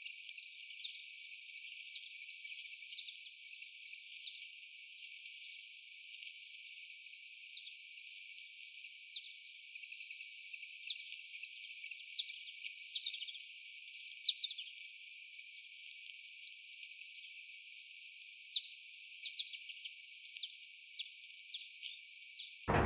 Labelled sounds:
Common Linnet (Linaria cannabina)